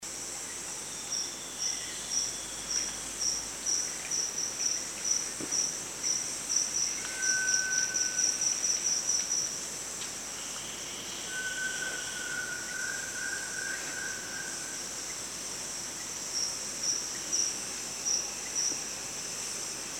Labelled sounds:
Variegated Tinamou (Crypturellus variegatus)
- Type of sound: song
- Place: Napo: 'Gareno (Guaponi) Lodge', Ecuador
- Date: 2004-07-12 16:02